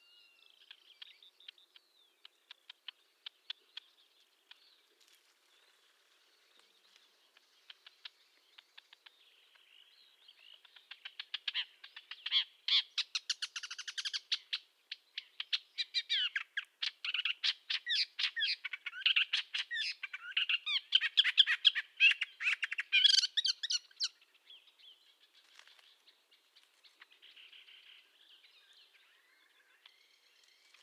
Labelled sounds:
Thick-billed Warbler (Arundinax aedon)
- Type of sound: song